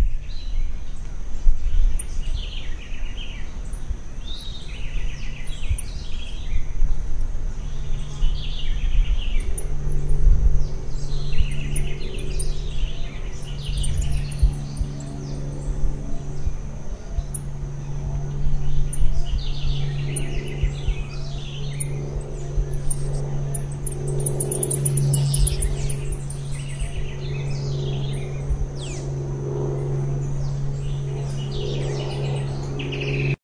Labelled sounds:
Turquoise Tanager (Tangara mexicana)
- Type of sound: call
- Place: Belém, state of Pará, Brazil
- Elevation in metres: 40
- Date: 2006-07-23 08:00
- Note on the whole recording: open area with some trees